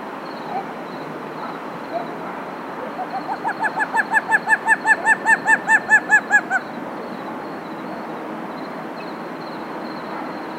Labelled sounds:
Koepcke's Screech Owl (Megascops koepckeae)
- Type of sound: song